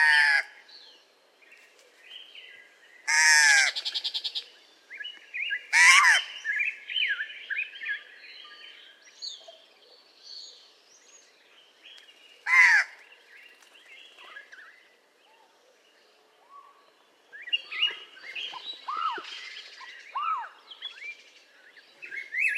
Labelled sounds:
Sinaloa Crow (Corvus sinaloae)
- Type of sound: call